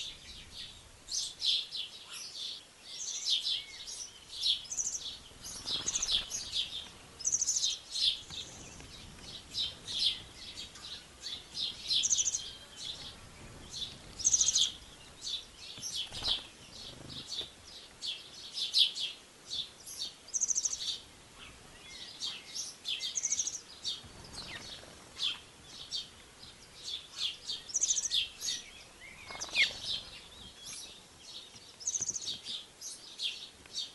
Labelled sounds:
House Sparrow (Passer domesticus)